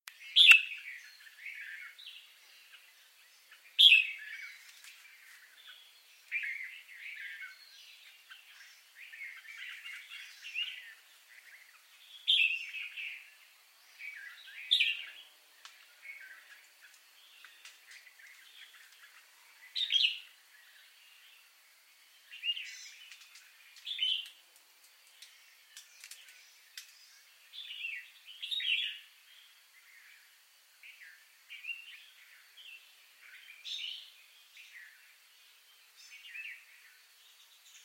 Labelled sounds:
Red-whiskered Bulbul (Pycnonotus jocosus)
- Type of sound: call
- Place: Honolulu Watershed Forest Reserve (near Honolulu), Honolulu County, Hawaii, United States
- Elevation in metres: 440
- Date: 2015-01-08 08:00